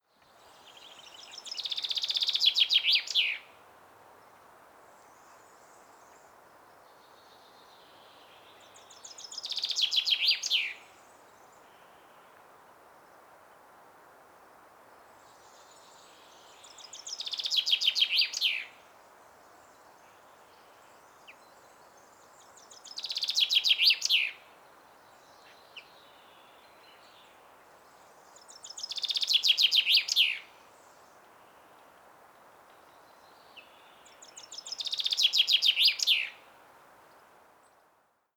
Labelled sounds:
Common Chaffinch (Fringilla coelebs)
- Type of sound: call, song
- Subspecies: coelebs
- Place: Área Metropolitalitana y Corredor del Henares (near Madrid), Madrid, Comunidad de Madrid, Spain
- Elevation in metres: 600
- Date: 2015-03-03 14:30
- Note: Sennheiser ME66 + K6 + FEL 3.5 MX + Sony PCM-M10. Low Cut (1000 Hz - 6 db) and fade in/out with Audacity